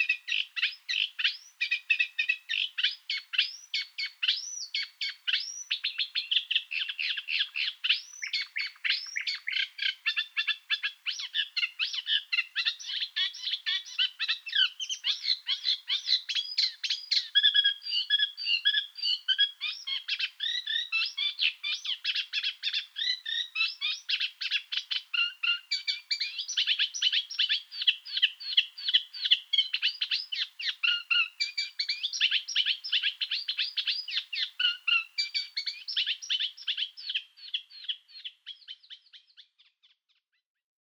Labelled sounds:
Eurasian Reed Warbler (Acrocephalus scirpaceus)
- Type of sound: song